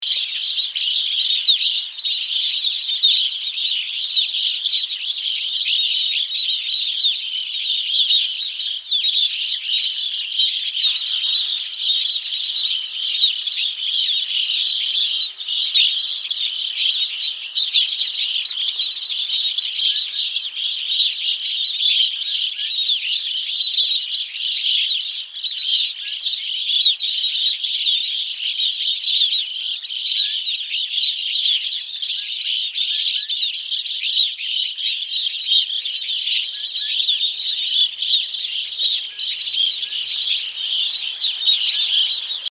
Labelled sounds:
Evening Grosbeak (Hesperiphona vespertina)
- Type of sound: call
- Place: Colorado (near Salida), Chaffee County, Colorado, United States
- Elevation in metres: 2200
- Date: 2015-04-20 11:25
- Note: flock of about 100 near feeders